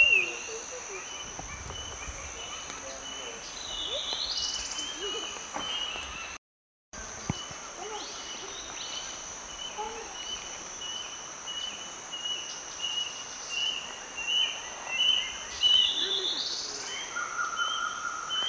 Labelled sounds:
Yellow-breasted Boatbill (Machaerirhynchus flaviventer)
- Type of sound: song